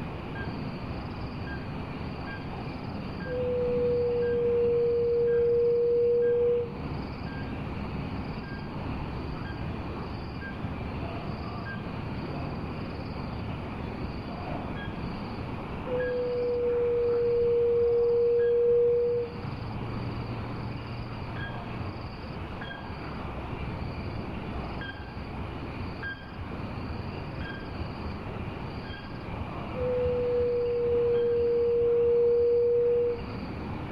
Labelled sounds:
Buff-spotted Flufftail (Sarothrura elegans)
- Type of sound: call